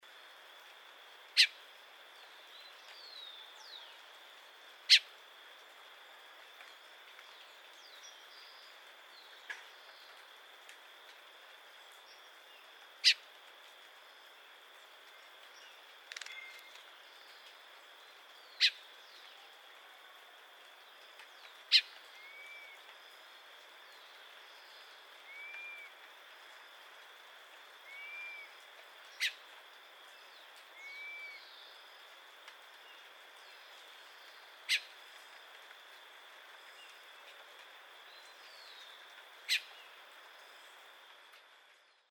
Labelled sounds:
Flame-rumped Tanager (Ramphocelus flammigerus)
- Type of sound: call
- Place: SFF Otun-Quimbaya, Pereira, Risaralda, C Andes, Colombia
- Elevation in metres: 1875
- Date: 2012-04-25 15:58
- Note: In grounds of lodge. Male